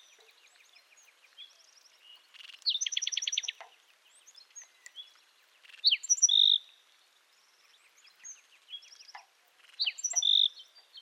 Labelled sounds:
Black-throated Sparrow (Amphispiza bilineata)
- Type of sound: song